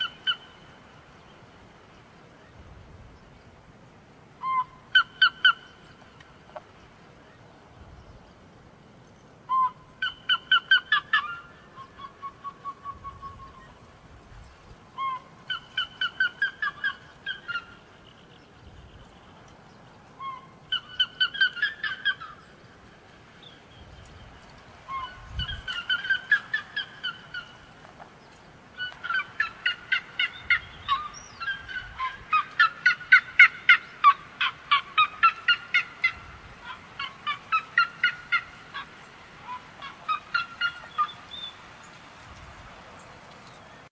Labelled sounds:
Black-legged Seriema (Chunga burmeisteri)